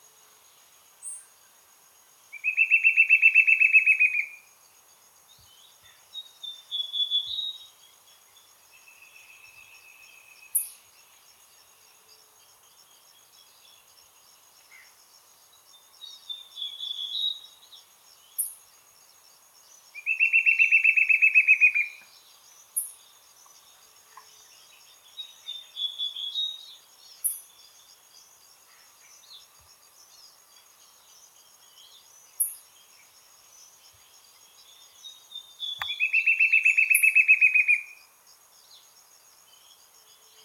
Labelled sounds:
Western Fire-eye (Pyriglena maura)
- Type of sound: song
- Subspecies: pacifica
- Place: Colibri Trail, Rio Ayampe Reserve, Manabí Province, Ecuador
- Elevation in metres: 30
- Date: 2021-12-29 08:00
- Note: About 5m away in tropical deciduous forest